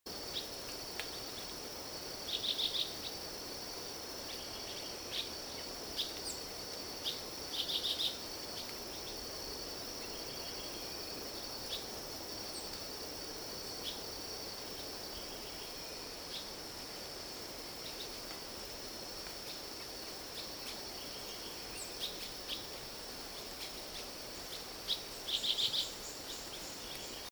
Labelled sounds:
Chestnut-bellied Euphonia (Euphonia pectoralis)
- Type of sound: song
- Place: Rio de Janeiro; Itatiaia National Park, Brazil
- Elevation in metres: 1400
- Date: 2013-03-22 15:30